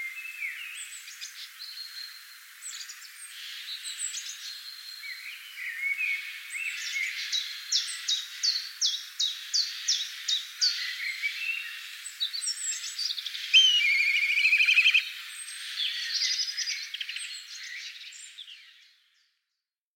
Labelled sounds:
Black Kite (Milvus migrans)
- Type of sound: call